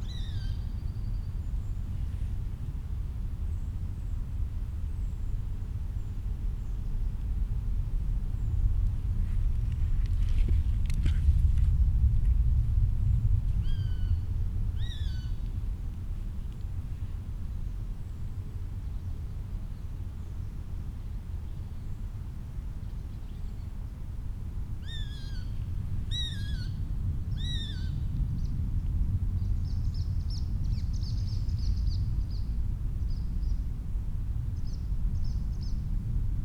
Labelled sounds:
Eurasian Sparrowhawk (Accipiter nisus)